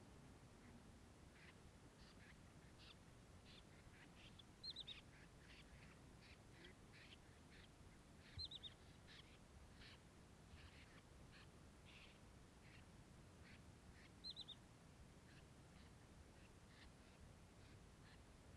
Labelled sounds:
Common Snipe (Gallinago gallinago)
- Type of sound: call
- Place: Gmina Rydzyna (near Dąbcze), leszczyński, wielkopolskie, Poland
- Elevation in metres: 90
- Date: 2019-08-18 04:55